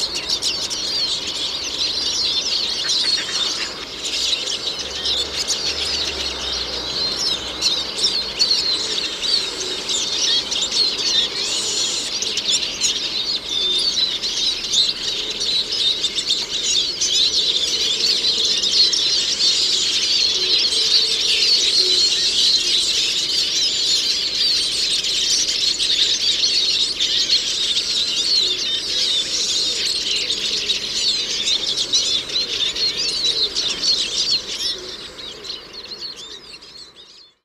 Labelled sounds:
Eurasian Siskin (Spinus spinus)